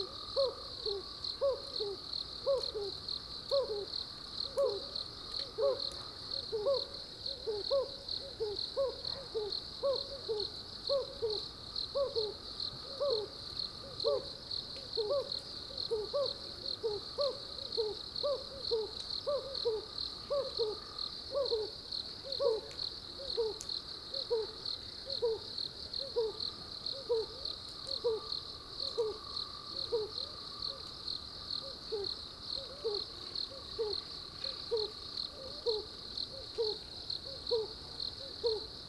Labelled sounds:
Pallid Scops Owl (Otus brucei)
- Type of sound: song